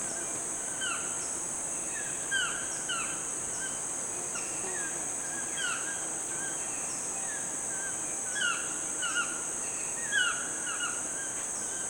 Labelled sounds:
Yellow-throated Toucan (Ramphastos ambiguus)
- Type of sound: song
- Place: Chigorodó, Antioquia, Colombia
- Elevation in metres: 70
- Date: 2018-03-31 09:30